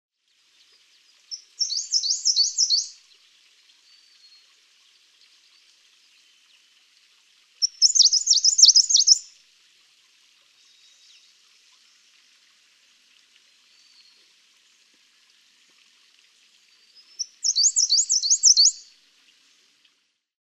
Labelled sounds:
Blyth's Leaf Warbler (Phylloscopus reguloides)
- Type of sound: song
- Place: Shilong - Cherrapunjee rd, Meghalaya, India
- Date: 2018-03-27 10:00